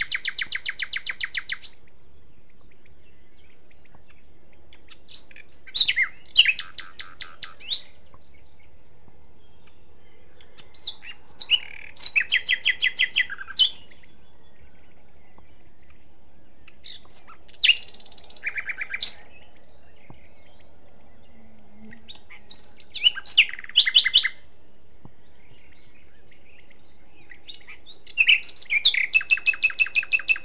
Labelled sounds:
Common Nightingale (Luscinia megarhynchos)